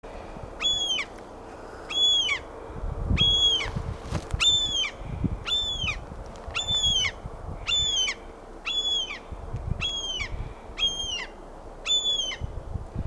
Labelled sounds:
Common Gull (Larus canus)
- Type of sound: flight call
- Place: Surgutsky District, Khanty-Mansiyskiy avtonomnyy okrug, Russian Federation
- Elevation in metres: 70
- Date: 2018-05-25 15:00